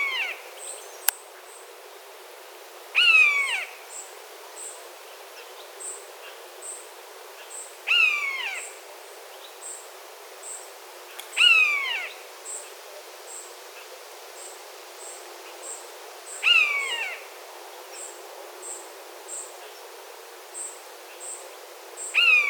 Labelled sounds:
Common Buzzard (Buteo buteo)